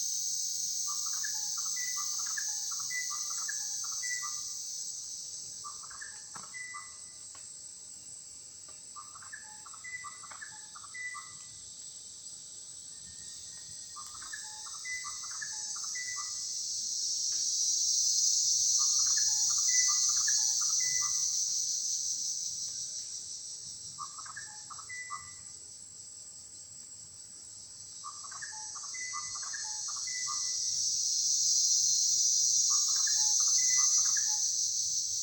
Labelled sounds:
Song Wren (Cyphorhinus phaeocephalus)
- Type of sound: song